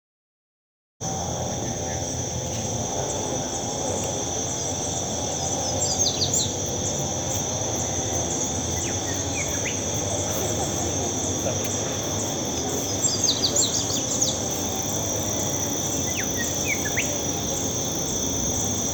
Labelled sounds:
Yellow-bellied Seedeater (Sporophila nigricollis)
- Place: Manizales, Colombia
- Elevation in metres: 2160
- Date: 2023-10-12 10:00